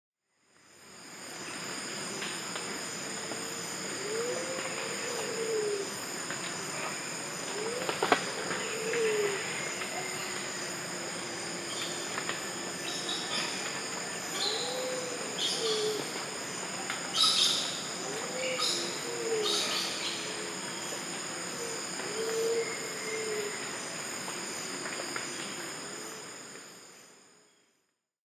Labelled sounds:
Grey-headed Fruit Dove (Ptilinopus hyogastrus)
- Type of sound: song
- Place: Weda, Central Halmahera, North Maluku, Indonesia
- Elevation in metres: 80
- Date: 2019-09-01 08:00